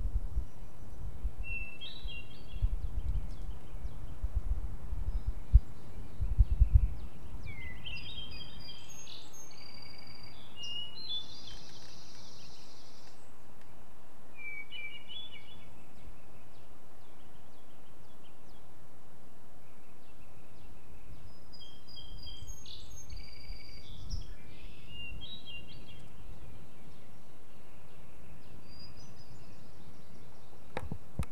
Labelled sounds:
Hermit Thrush (Catharus guttatus)
- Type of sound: song